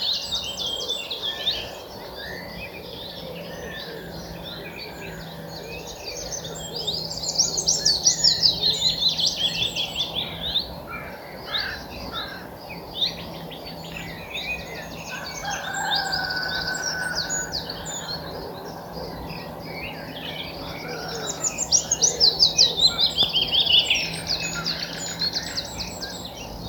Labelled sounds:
Willow Warbler (Phylloscopus trochilus)
- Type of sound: song